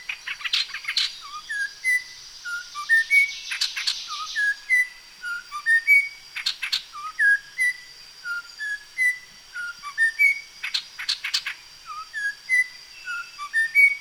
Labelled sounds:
Sooty Ant Tanager (Habia gutturalis)